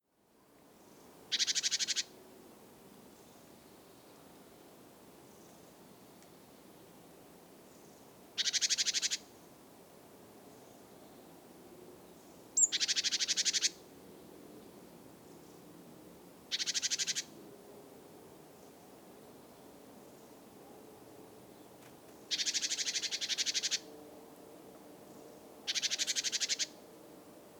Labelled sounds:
Great Tit (Parus major)
- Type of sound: alarm call, call
- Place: Gmina Wyry (near Wyry), Powiat mikołowski, Śląskie, Poland
- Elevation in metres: 260
- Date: 2020-11-07 14:22